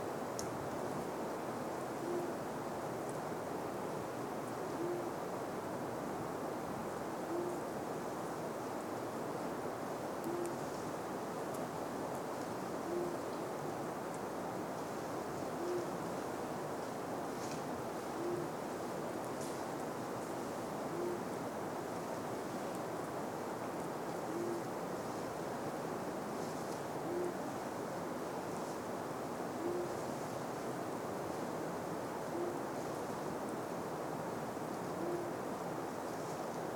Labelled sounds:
Long-eared Owl (Asio otus)
- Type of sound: song